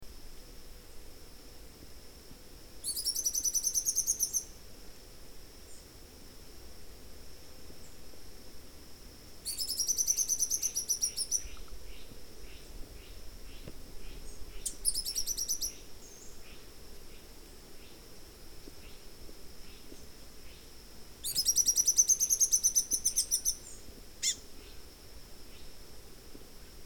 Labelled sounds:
Guira Tanager (Hemithraupis guira)
- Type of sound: song
- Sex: male
- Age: adult
- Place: Lençóis, State of Bahia, Brazil
- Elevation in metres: 340
- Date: 2020-07-23 09:30